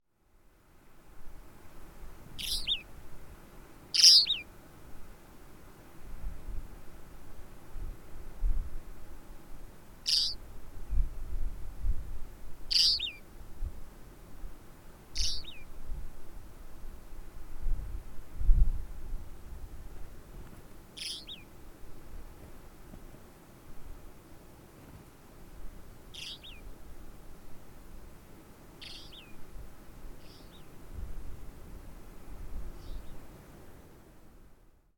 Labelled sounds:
Northern Wheatear (Oenanthe oenanthe)
- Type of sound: call
- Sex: male
- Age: adult
- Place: Arrondissement de Corte (near Albertacce), Haute-Corse, Corsica, France
- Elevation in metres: 2000
- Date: 2022-05-14 14:00
- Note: Recorded with a ZOOM H4n and its windscreen. Lot of Water Pipit and Northern Wheatear on a grassy mountain pass where I let my recorder